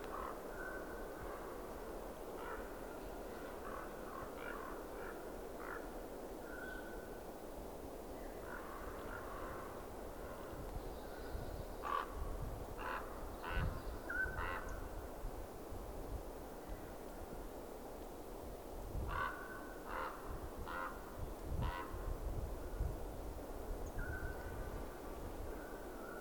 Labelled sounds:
Northern Raven (Corvus corax)
- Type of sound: call